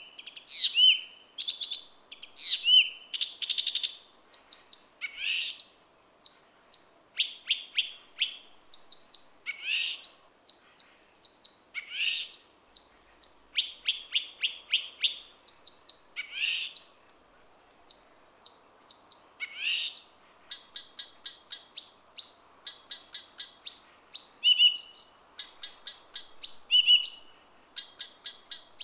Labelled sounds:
Blyth's Reed Warbler (Acrocephalus dumetorum)